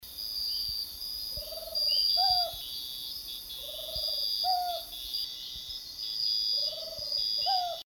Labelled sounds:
Tropical Screech Owl (Megascops choliba)
- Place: Altos del Torreón, Altos de Cerro Azul, Panama
- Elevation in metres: 800
- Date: 2011-09-26